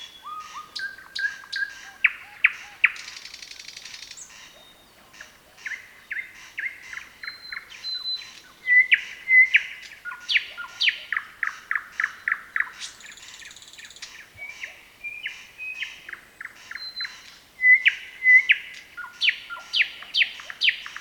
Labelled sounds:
Thrush Nightingale (Luscinia luscinia)
- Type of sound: song